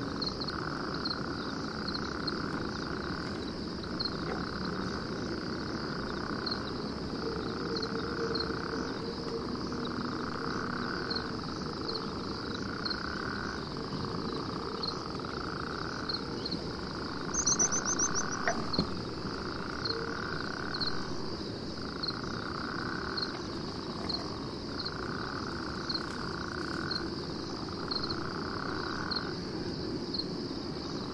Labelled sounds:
Lichtenstein's Sandgrouse (Pterocles lichtensteinii)